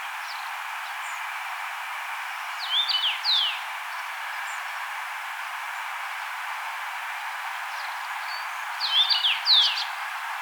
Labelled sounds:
Common Rosefinch (Carpodacus erythrinus)
- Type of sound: song